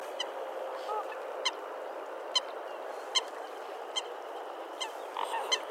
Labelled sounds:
Eurasian Coot (Fulica atra)
- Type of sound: call
- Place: Kensington Garden, London, England, United Kingdom
- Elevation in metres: 30
- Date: 2016-02-26 07:30